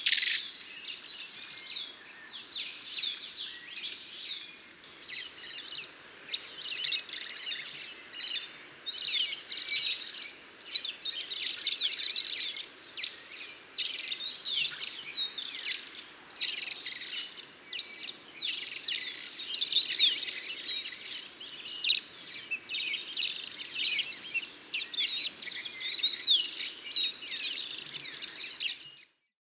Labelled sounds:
Sooty Thrush (Turdus nigrescens)
- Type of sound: song